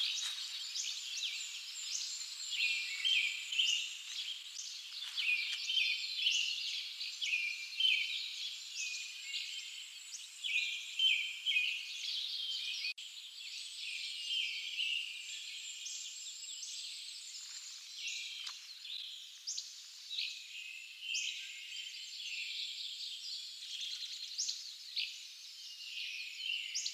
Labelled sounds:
Hammond's Flycatcher (Empidonax hammondii)
- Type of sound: dawn song